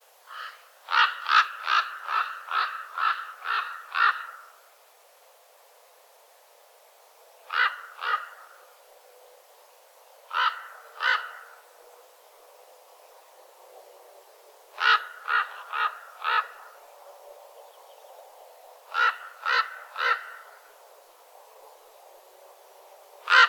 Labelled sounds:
Northern Raven (Corvus corax)
- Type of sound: call
- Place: Schaijk, Landerd, North Brabant, Netherlands
- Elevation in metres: 20
- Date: 2013-04-06 15:44
- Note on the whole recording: Applied high pass filter 500 Hz and 48dB. Vegetation: heather, isolated woodland and trees. Ravens flying around a series of confireous trees. Behavior: The ravens (male + female) have 3 fledged young. The calls recorded are near the nest. The ravens were chasing a common buzzard out of a pine tree